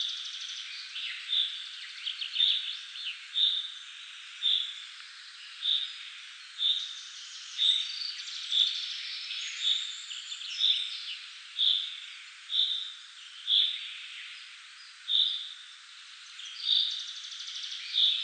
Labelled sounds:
Common Chaffinch (Fringilla coelebs)